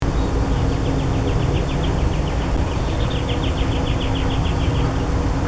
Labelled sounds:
White-shouldered Triller (Lalage sueurii)
- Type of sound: song
- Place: Serangan island (south), Bali, Indonesia
- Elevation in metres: 0
- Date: 2014-09-03 15:30